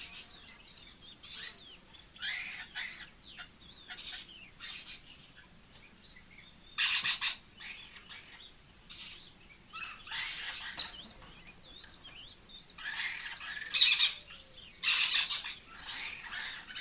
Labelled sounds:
Lesser Kestrel (Falco naumanni)